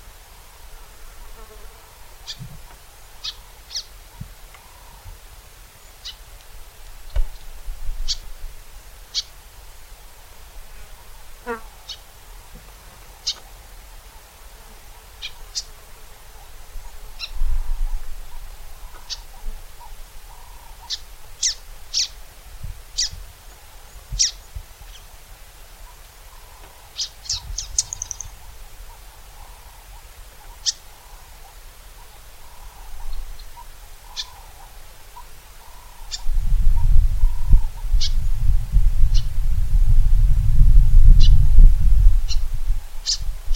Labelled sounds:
Pearl-breasted Swallow (Hirundo dimidiata)
- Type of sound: call